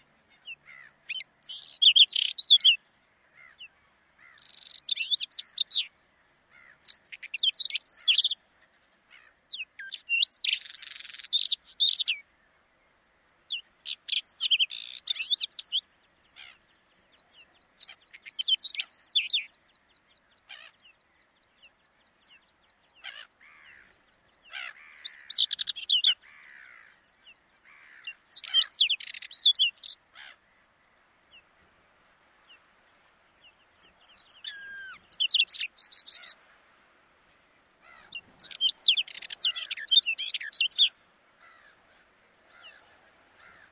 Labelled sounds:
Whinchat (Saxicola rubetra)